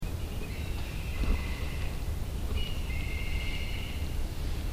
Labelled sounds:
Black Kite (Milvus migrans)
- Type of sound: flight call
- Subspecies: migrans
- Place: Le Teich, Gironde, Aquitaine, France
- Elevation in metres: 0
- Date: 2014-03-11 12:00
- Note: Birds flying above the pine forest in a delta. They were performing aerial displays high in the air and calling